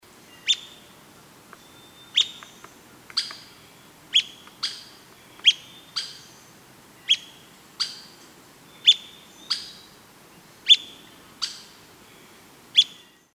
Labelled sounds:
Olivaceous Woodcreeper (Sittasomus griseicapillus)
- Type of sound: call
- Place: Road to Remanso, Lençóis, Chapada Diamantina, BA, Brazil
- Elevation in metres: 400
- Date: 2001-11-22 09:00
- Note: Lowland forest